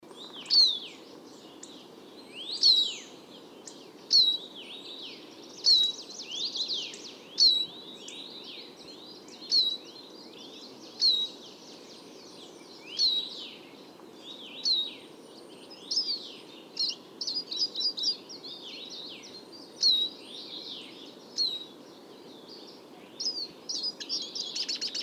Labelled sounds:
Eurasian Siskin (Spinus spinus)
- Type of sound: song
- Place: Bjelaja Uba, Kazakhstan
- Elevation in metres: 738
- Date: 2011-05-18 06:23